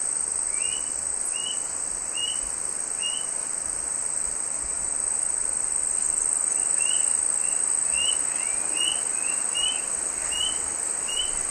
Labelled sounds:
Moluccan Cuckoo (Cacomantis aeruginosus)
- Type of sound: song